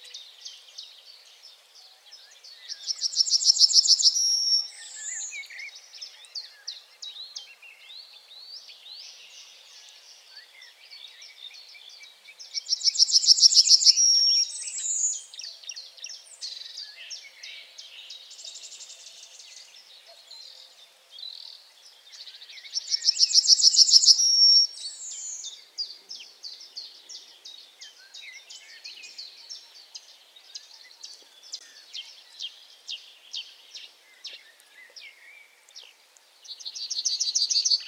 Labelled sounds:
Yellowhammer (Emberiza citrinella)